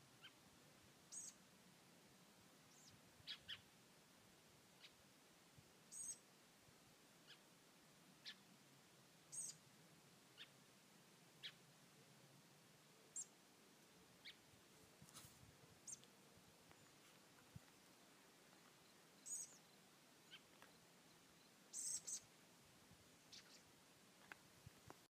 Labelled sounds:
American Robin (Turdus migratorius)
- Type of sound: call